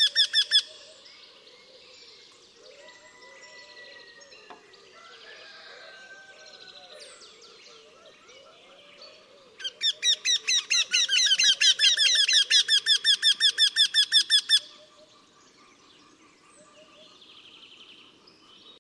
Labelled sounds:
Eurasian Wryneck (Jynx torquilla)